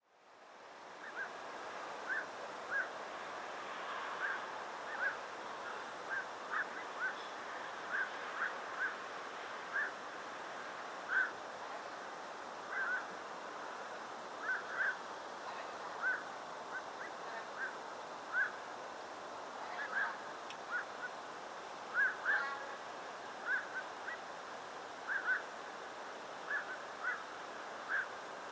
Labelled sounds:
Black-crowned Night Heron (Nycticorax nycticorax)
- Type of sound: nocturnal flight call
- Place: Tarnos, Landes, Nouvelle-Aquitaine, France
- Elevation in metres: 40
- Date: 2022-03-19 20:30